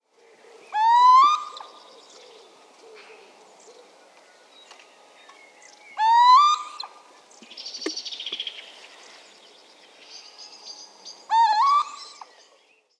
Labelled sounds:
Little Owl (Athene noctua)
- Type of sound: song
- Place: Albi, Tarn, Occitanie, France
- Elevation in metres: 170
- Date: 2020-04-02 21:20